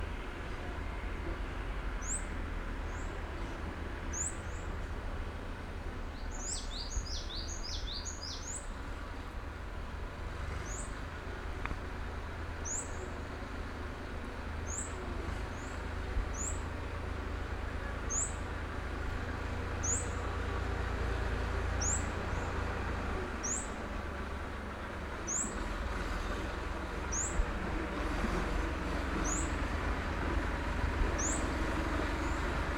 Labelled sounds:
Scarlet-backed Flowerpecker (Dicaeum cruentatum)
- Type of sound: call, song
- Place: Raja Mayang, Morigaon, Assam, India
- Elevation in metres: 60
- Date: 2019-04-20 02:30